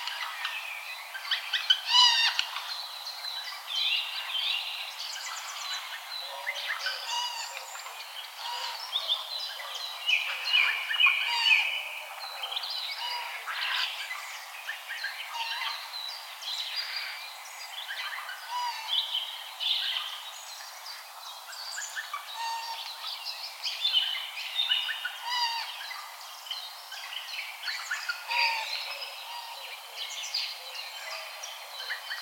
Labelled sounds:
Eurasian Jay (Garrulus glandarius)
- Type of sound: spring calls